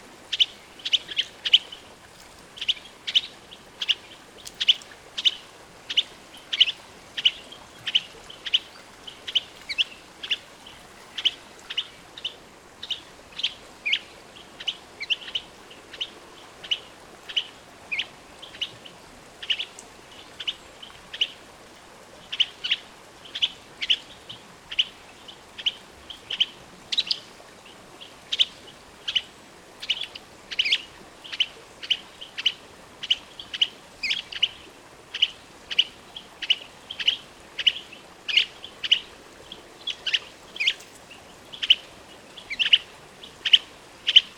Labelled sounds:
Grey Silky-flycatcher (Ptiliogonys cinereus)
- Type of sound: call